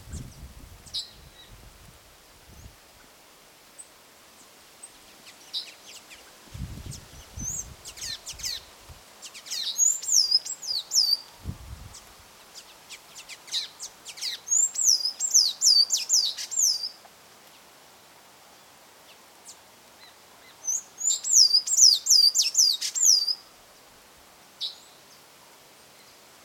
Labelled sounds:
Sayaca Tanager (Thraupis sayaca)
- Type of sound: song